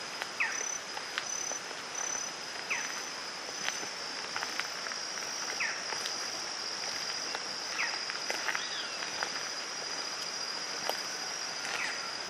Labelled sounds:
Barred Forest Falcon (Micrastur ruficollis)
- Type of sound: call
- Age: adult
- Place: Monte Alegre, Comunidade Tinguizal Kalunga, Goiás, Brazil
- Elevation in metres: 460
- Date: 2023-04-12 7:03
- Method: in the hand